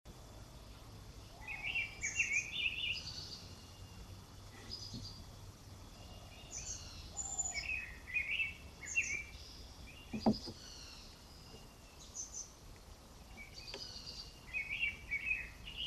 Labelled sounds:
Grey-winged Blackbird (Turdus boulboul)
- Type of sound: call
- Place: Sattal Ashram, Nainital, Uttarakhand, India
- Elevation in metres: 1400
- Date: 2016-07-21 10:00